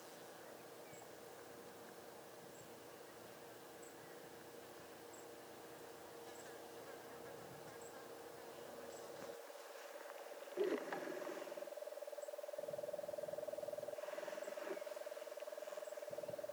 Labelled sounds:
Lesser Nighthawk (Chordeiles acutipennis)